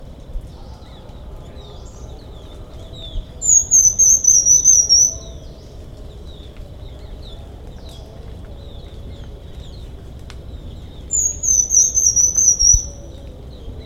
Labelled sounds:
Nepal Cupwing (Pnoepyga immaculata)
- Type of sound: song
- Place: Dehradun, Dehradun, Uttarakhand, India
- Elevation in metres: 600
- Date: 2015-11-06 08:00